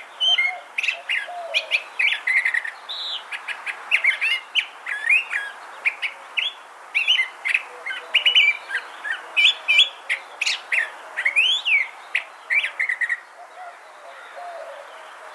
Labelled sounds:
Curve-billed Thrasher (Toxostoma curvirostre)
- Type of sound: song